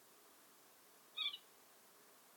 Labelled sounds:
Common Moorhen (Gallinula chloropus)
- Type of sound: nocturnal flight call
- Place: Nijmegen, Nijmegen, Gelderland, Netherlands
- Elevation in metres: 30
- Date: 2020-10-02 01:52